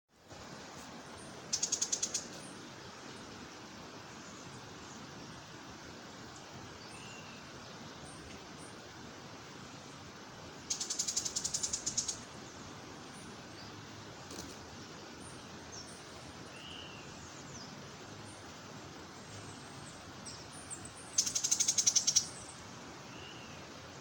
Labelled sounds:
Rufous-and-white Wren (Thryophilus rufalbus)
- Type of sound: call
- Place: El Valle de Antón, Coclé Province, Panama
- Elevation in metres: 600
- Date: 2020-09-29 07:58